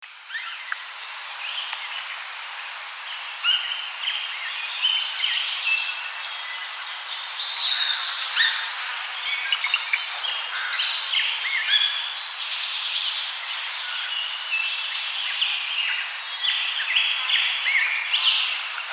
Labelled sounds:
Brown-headed Cowbird (Molothrus ater)
- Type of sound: song
- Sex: male
- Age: adult
- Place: Warrior Point Trail, Sauvie Island, Columbia County, Oregon, United States
- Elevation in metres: 10
- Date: 2020-05-24 11:24